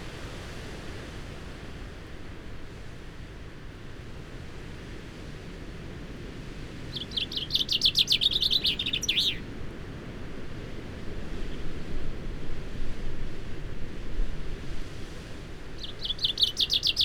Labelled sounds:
Common Chaffinch (Fringilla coelebs)